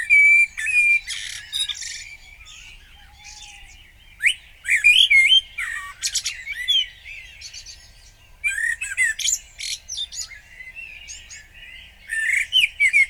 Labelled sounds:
Common Blackbird (Turdus merula)
- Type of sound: song